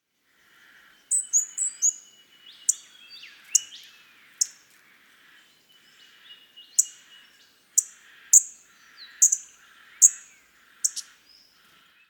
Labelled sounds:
White-browed Scrubwren (Sericornis frontalis)
- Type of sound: call
- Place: Barrington Tops, New South Wales, Australia
- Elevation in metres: 1400
- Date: 2014-11-03 09:00